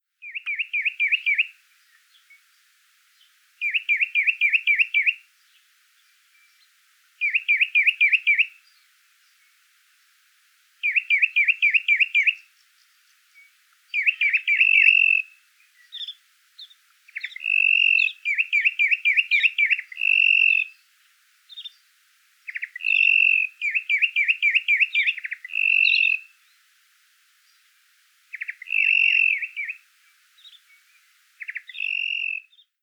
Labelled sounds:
Ashy Tit (Melaniparus cinerascens)
- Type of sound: call
- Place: Klerksdorp, Southern DC, North West, South Africa
- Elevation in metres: 1400
- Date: 2019-09-05 06:30
- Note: Good call with Ashy Tit, Brubru and Orange River White-eye clearly heard. In well develped suburban type vegetation at entrance to reserve